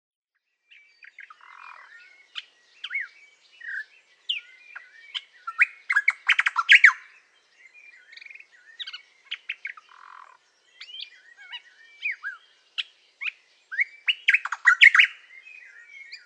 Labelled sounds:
Eastern Nicator (Nicator gularis)
- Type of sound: song
- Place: St Lucia area, Kwazulu-Natal, South Africa
- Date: 2014-11-02 06:00